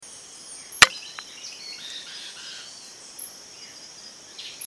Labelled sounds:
Bicolored Antbird (Gymnopithys bicolor)
- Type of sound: song
- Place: Vegachí, Antioquia, Colombia
- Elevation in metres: 900
- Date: 2016-03-09 07:00
- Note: Male heard on forest interior of foothill forest. He was part of a mixed species flock. Recording distance was probably 20 meters (my guess)